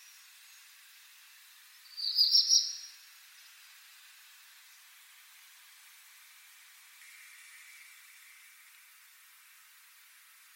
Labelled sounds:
Black Redstart (Phoenicurus ochruros)
- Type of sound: song